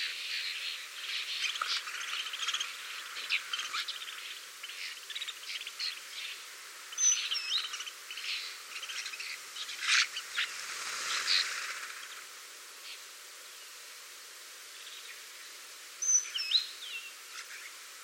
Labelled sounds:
Snow Bunting (Plectrophenax nivalis)